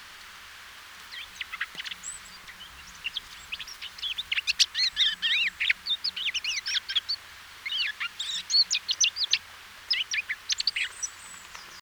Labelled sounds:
Eurasian Blackcap (Sylvia atricapilla)
- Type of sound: subsong